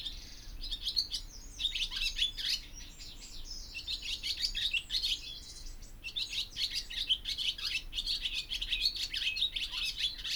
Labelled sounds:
Barn Swallow (Hirundo rustica)
- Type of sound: song